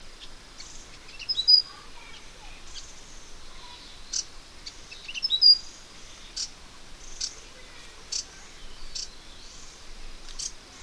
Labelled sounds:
Yellow-bellied Warbler (Abroscopus superciliaris)
- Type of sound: call, song
- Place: Mpen, Arunachal Pradesh, India
- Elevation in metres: 360
- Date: 2003-03-02
- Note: Not modified only format changed to mp3 from wav